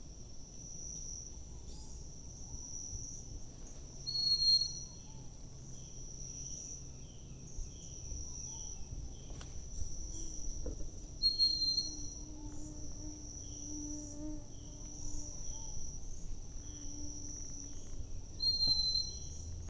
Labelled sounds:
Southern Nightingale-Wren (Microcerculus marginatus)
- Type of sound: song